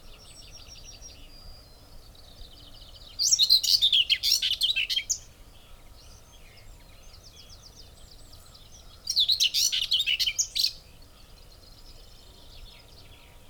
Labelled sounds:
Common Whitethroat (Curruca communis)
- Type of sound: song